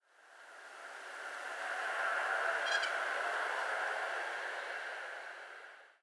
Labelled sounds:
Eurasian Coot (Fulica atra)
- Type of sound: flight call
- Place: Tychy Hetmańska (near Tychy), Tychy, śląskie, Poland
- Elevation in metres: 260
- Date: 2019-09-23 06:05